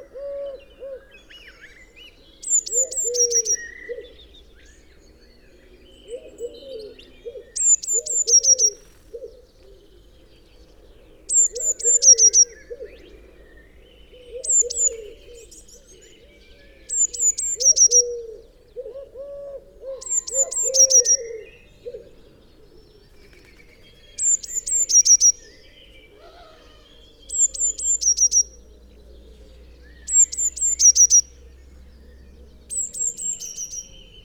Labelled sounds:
Eurasian Blue Tit (Cyanistes caeruleus)
- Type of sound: song